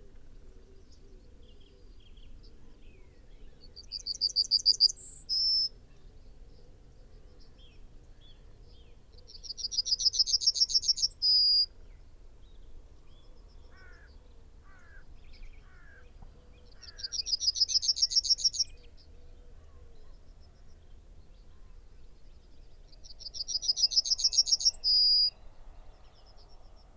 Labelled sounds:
Yellowhammer (Emberiza citrinella)
- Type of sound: song